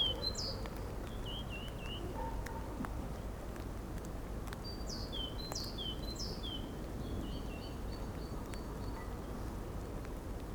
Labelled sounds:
Great Tit (Parus major)
- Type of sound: song